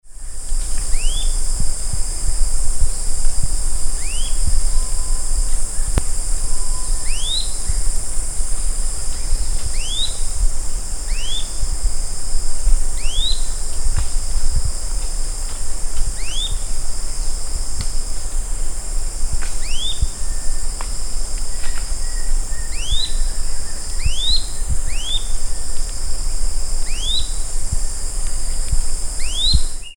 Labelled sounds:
Blue-crowned Manakin (Lepidothrix coronata)
- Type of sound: call
- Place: Afuasi, San Martin, Peru
- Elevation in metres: 400
- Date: 2008-12-08 9:50
- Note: Male (green bodied)